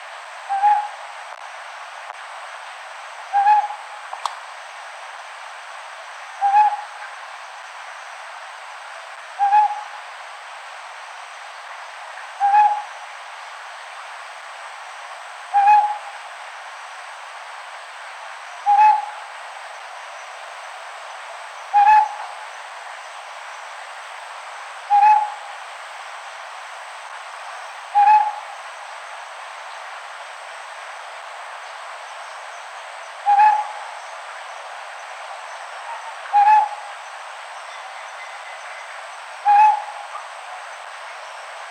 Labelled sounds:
Ryukyu Scops Owl (Otus elegans)
- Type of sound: song
- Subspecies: elegans
- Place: Ishigaki (near Ishigaki-shi), Okinawa-ken, Japan
- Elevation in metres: 10
- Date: 2018-10-20 21:10